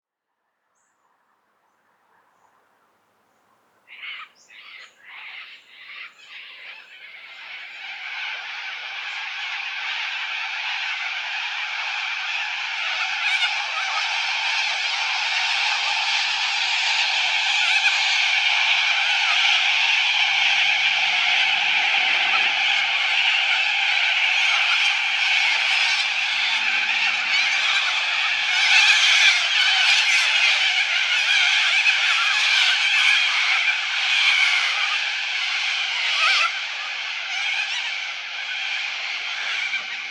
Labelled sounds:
Little Corella (Cacatua sanguinea)
- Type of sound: call, flight call
- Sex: female, male
- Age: adult
- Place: Littlehampton, District Council of Mount Barker, South Australia, Australia
- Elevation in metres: 360
- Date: 2021-02-01 05:59
- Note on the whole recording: Flock of appx 100 Little Corella taking off from Eucalypts in residential backyard early morning. Background species include soft chirp from Common Blackbird, Sulphur-crested Cockatoo and Laughing Kookaburra. High Pass Filter 250Hz 12dB, Normalize -3.0dB, Noise Reduction 12dB